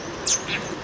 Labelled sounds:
Eurasian Wren (Troglodytes troglodytes)
- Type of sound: alarm call, call
- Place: Gif-sur-Yvette, Essonne, Île-de-France, France
- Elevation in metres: 70
- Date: 2019-11-23 18:00